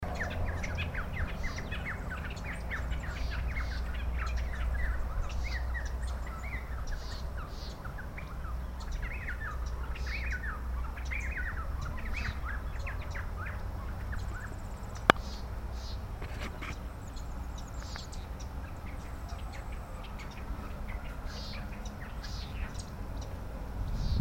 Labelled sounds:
Rufous-backed Wren (Campylorhynchus capistratus)
- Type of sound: song
- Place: El Tizatillo, near Tegucigalpa, Honduras
- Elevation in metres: 1300
- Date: 2015-10-10 09:30